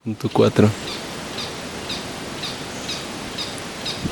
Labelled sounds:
Ochre-bellied Flycatcher (Mionectes oleagineus)
- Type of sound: song
- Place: Tlalnelhuayocan, Veracruz, Mexico
- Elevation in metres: 1700
- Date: 2014-07-21 11:03
- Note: Se observó un tiranido en estrato medio de bosque mesófilo de montaña. El ave no pudo ser identificada pero se pudo grabar parte de sus vocalizaciones con una cámara de video